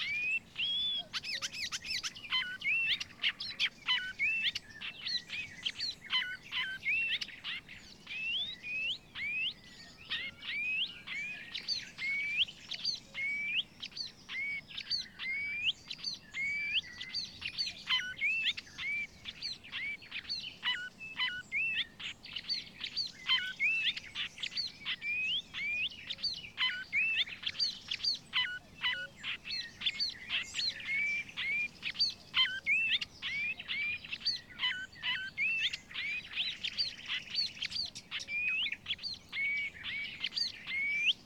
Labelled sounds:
Icterine Warbler (Hippolais icterina)
- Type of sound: song